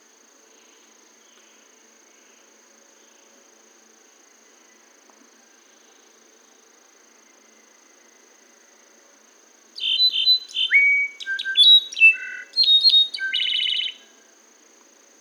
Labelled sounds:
Slate-colored Solitaire (Myadestes unicolor)
- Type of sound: song